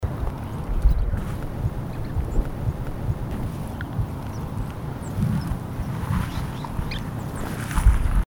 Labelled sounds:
Chestnut-collared Longspur (Calcarius ornatus)
- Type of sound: flight call
- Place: Griffith Park (near Los Angeles), Los Angeles County, California, United States
- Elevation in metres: 300
- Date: 2022-10-08 09:00